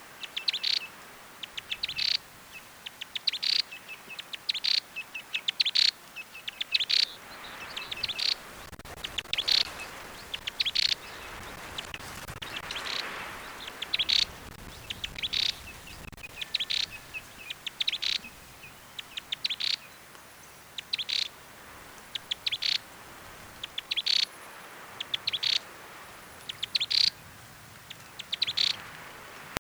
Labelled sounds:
Rufous-sided Pygmy Tyrant (Euscarthmus rufomarginatus)
- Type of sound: song